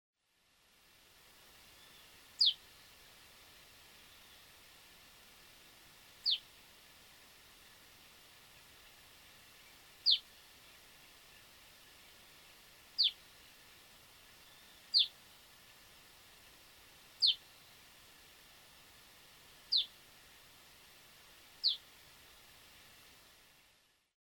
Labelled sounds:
Lined Seedeater (Sporophila lineola)
- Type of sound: alarm call
- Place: Parque Nacional Pilcomayo (Laguna Blanca), Formosa, Argentina